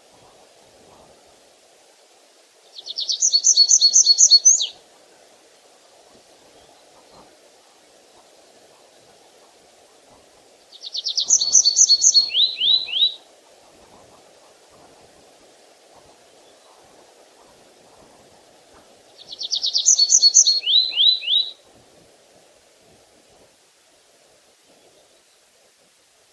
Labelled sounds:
Tree Pipit (Anthus trivialis)
- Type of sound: song